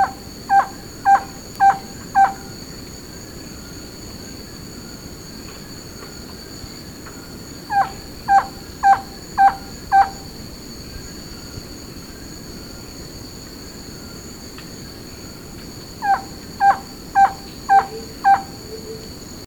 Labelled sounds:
White-lored Antpitta (Hylopezus fulviventris)
- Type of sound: song